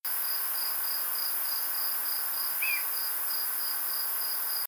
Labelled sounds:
Little Bittern (Ixobrychus minutus)
- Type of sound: flight call, nocturnal flight call
- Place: Alt Empordà (near Castelló d'Empúries), Girona, Catalunya, Spain
- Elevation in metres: 0
- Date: 2019-08-17 01:20